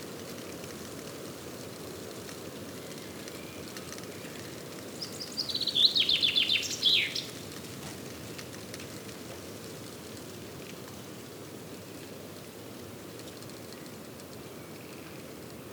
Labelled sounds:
Common Chaffinch (Fringilla coelebs)